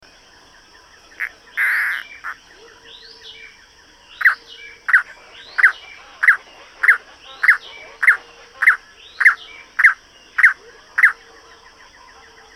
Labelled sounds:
Mato Grosso Antbird (Cercomacra melanaria)
- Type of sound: song
- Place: Pousada Piuval, Transpantaneira km 12, MT, Brazil
- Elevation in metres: 120
- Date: 2012-10-14 16:50
- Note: natural vocalization; song from a male bird moving through a dense thicket in gallery forest